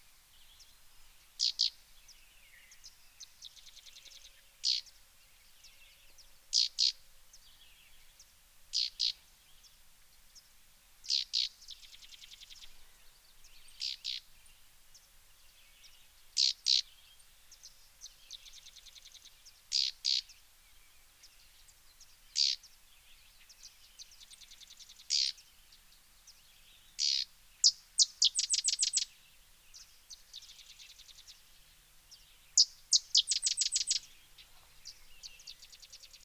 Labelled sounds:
Sedge Wren (Cistothorus stellaris)
- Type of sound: call